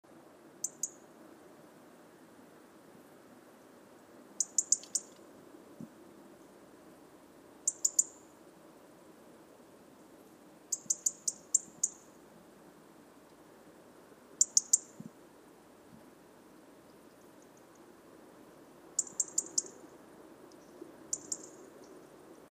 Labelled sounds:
European Robin (Erithacus rubecula)
- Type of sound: call, evening calls
- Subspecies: rubecula
- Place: Libavá (OL), Czech Republic
- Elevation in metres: 610
- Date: 2009-09-19 19:18